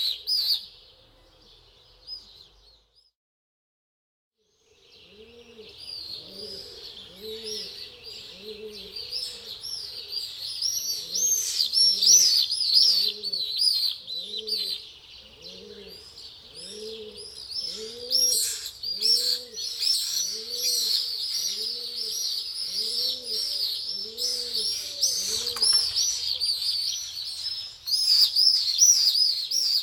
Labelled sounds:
Pallid Swift (Apus pallidus)